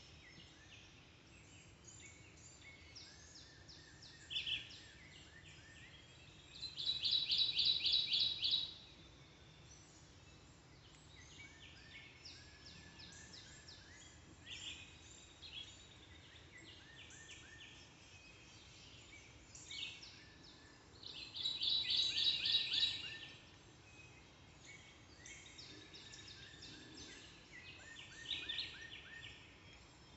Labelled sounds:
Kentucky Warbler (Geothlypis formosa)
- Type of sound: song